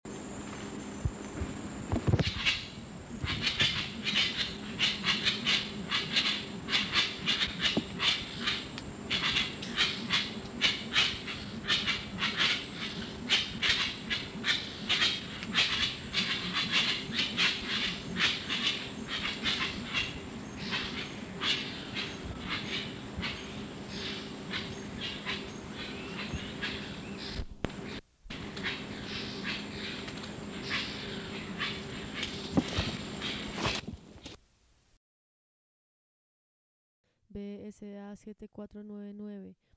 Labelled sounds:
Grey-winged Trumpeter (Psophia crepitans)